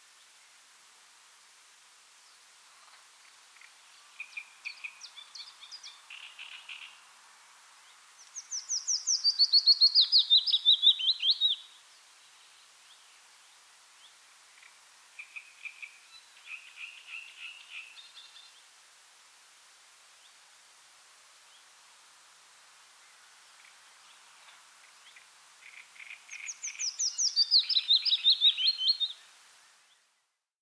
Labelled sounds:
Willow Warbler (Phylloscopus trochilus)
- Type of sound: song